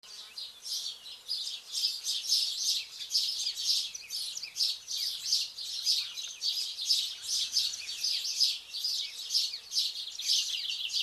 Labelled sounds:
House Sparrow (Passer domesticus)
- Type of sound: alarm call, begging call, call, flight call
- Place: cerca del pantano de la minilla, sevilla, andalucía, Spain
- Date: 2016-06-02